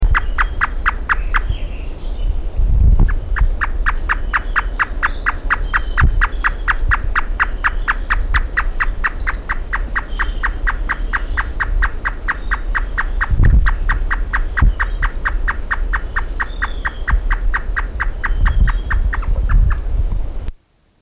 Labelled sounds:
Blackish Tapaculo (Scytalopus latrans)
- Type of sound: song
- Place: Ecuador Yanayacu, Cosanga, Ecuador
- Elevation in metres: 2100
- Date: 2005-02-26